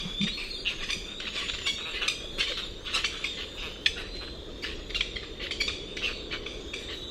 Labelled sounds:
White-tailed Tropicbird (Phaethon lepturus)
- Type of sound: call
- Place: Grand Anse Praslin, Seychelles
- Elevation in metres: 30
- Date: 2017-10-24 09:30